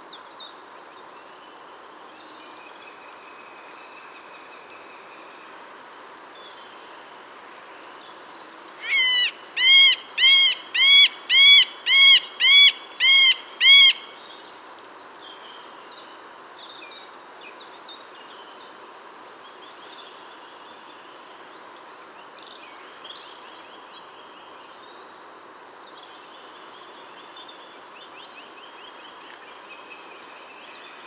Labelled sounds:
Middle Spotted Woodpecker (Dendrocoptes medius)
- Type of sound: song